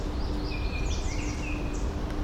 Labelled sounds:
Baltimore Oriole (Icterus galbula)
- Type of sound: song
- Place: Ile Sainte-Hélène, Canada
- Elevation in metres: 10
- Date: 2015-05-25 09:00